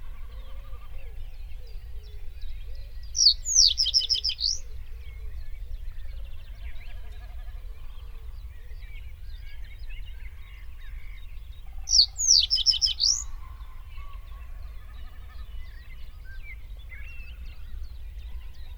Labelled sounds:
Common Reed Bunting (Emberiza schoeniclus)
- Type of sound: song